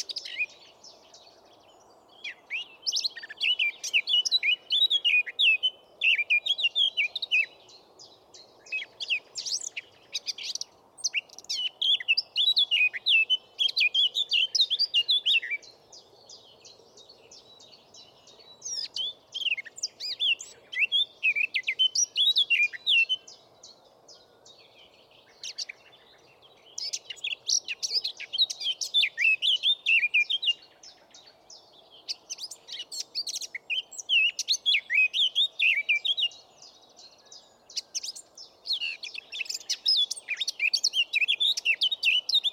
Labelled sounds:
Eurasian Blackcap (Sylvia atricapilla)
- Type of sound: song